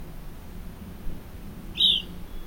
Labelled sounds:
Mountain Elaenia (Elaenia frantzii)
- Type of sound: call
- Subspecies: frantzii
- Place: Savegre Valley, Costa Rica
- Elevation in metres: 2400
- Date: 2022-04-07 09:30